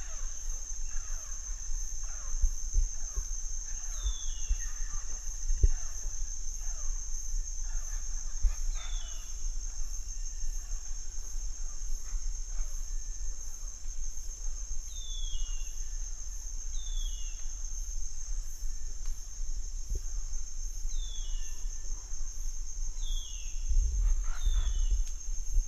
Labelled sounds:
White-browed Hawk (Leucopternis kuhli)
- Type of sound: song